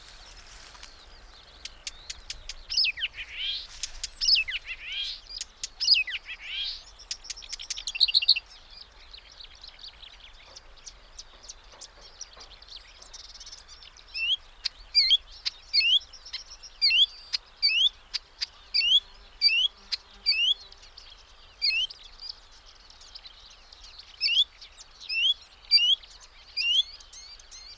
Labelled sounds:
Blyth's Reed Warbler (Acrocephalus dumetorum)
- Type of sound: song